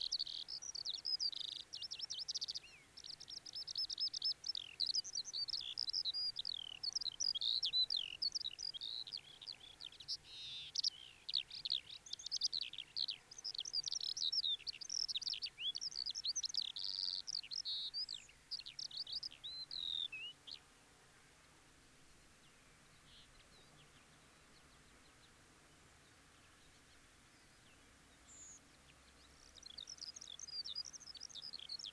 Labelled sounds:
Eurasian Skylark (Alauda arvensis)